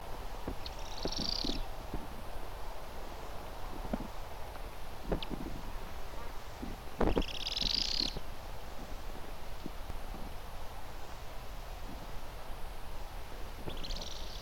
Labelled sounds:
Streak-backed Canastero (Asthenes wyatti)
- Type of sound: song
- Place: Pico El Aguila area, Merida, Venezuela
- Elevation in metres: 4000
- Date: 1997-04-20 09:00
- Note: ID certainty 100%. (Archiv. tape 59 side B track 16 seq. A)